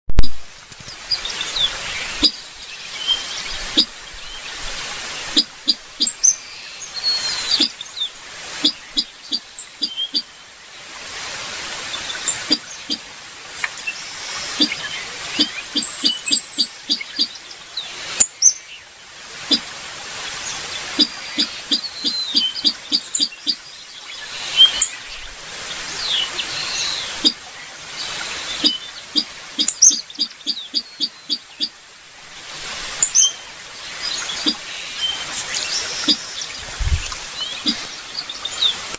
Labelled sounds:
Plumbeous Rail (Pardirallus sanguinolentus)
- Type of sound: call
- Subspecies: landbecki
- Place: Valle del Encanto, IV Región, Chile
- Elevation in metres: 600
- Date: 2008-08-15 11:30
- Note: Chilean name: Pidén